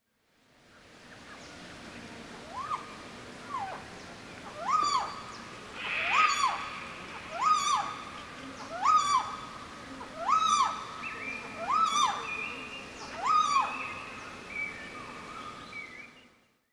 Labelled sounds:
Helmeted Friarbird (Philemon buceroides)
- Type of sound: song
- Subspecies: ammitophilus
- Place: Kakadu National Park (near Kakadu), Northern Territory, Australia
- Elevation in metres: 80
- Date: 2012-10-23 08:00